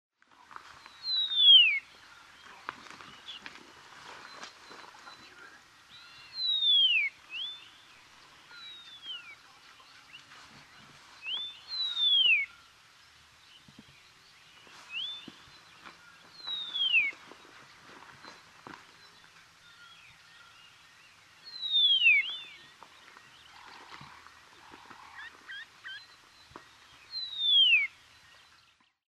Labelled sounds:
Eastern Long-billed Lark (Certhilauda semitorquata)
- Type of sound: song
- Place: Memel area, Free State, South Africa
- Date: 2014-10-25 06:00